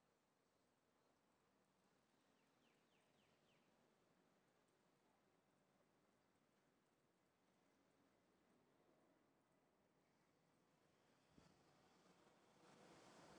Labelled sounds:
Common Myna (Acridotheres tristis)
- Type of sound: song